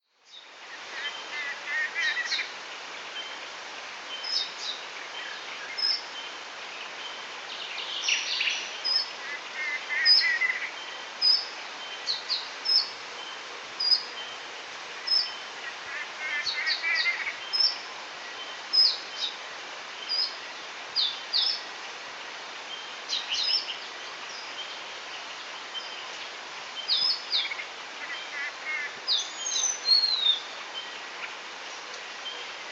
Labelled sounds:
Lowland Tiny Greenbul (Phyllastrephus debilis)
- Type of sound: call, song
- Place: Rusitu Forest, adjacent to Rusitu River, nr Chipinge, Manica Province, Zimbabwe
- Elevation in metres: 380
- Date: 1993-01-12 08:30
- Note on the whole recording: Bird singing from thicket in lowland evergreen forest. Original recording analogue; converted to digital. Recording modified slightly, using high pass and low pass filtering, as well as slight amplification